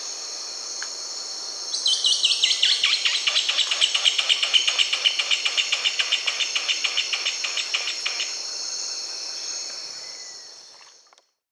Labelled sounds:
Amazon Kingfisher (Chloroceryle amazona)
- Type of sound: song
- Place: Reserva Natural Palmarí, Rio Javarí, AM, Brazil
- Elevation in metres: 80
- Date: 2020-09-27 09:00